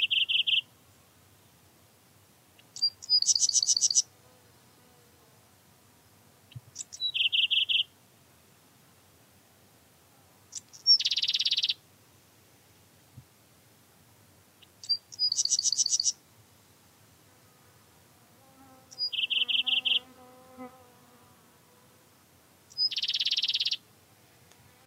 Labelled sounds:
Grass Wren (Cistothorus platensis)
- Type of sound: song